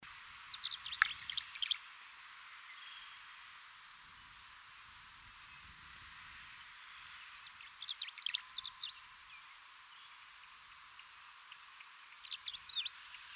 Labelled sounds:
Tree Swallow (Tachycineta bicolor)
- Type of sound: call
- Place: Bald Mountain Park, South RA, Oakland County, MI, United States
- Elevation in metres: 280
- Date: 2016-05-05 12:30